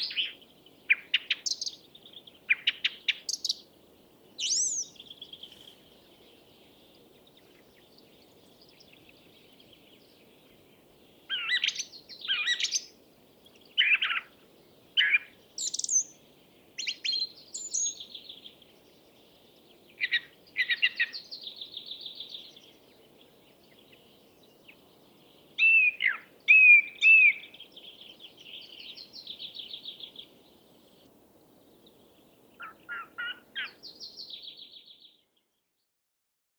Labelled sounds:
Song Thrush (Turdus philomelos)
- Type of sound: song